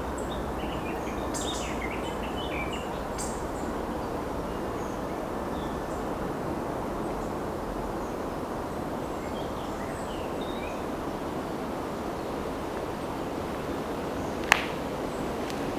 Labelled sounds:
Hawfinch (Coccothraustes coccothraustes)